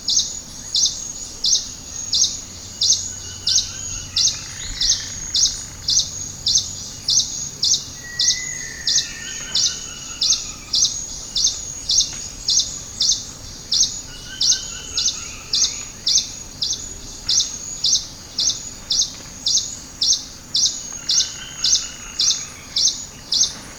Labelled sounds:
Long-billed Hermit (Phaethornis longirostris)
- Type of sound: song